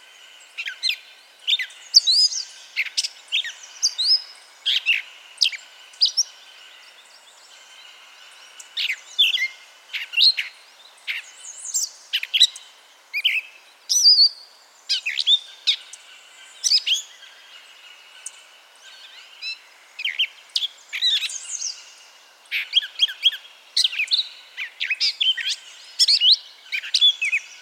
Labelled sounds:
Grey Catbird (Dumetella carolinensis)
- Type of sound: song